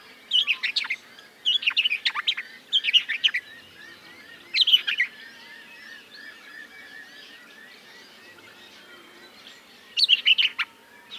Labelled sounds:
Red-rumped Parrot (Psephotus haematonotus)